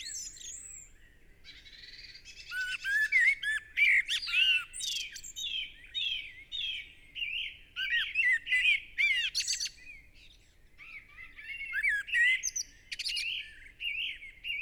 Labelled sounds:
Common Blackbird (Turdus merula)
- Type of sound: song